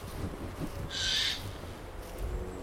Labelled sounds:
Eurasian Jay (Garrulus glandarius)
- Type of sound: call
- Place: Compertrix, Marne, Grand Est, France
- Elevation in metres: 80
- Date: 2018-11-25 16:00